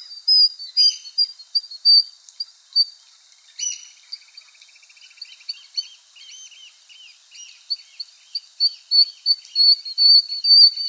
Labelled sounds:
Black Guillemot (Cepphus grylle)